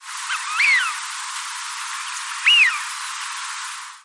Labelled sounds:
Eurasian Wigeon (Mareca penelope)
- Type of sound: call
- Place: Mazerolles, Pyrénées-Atlantiques, Aquitaine, France
- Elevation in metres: 160
- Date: 2013-11-14 11:00